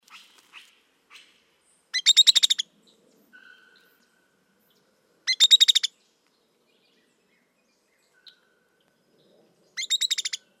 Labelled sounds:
Fork-tailed Tody-Tyrant (Hemitriccus furcatus)
- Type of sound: song
- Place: Ubatuba, SP. Folha Seca, Brazil
- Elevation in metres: 10
- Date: 2001-09-09 09:35
- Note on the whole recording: in bamboo at edge of humid forest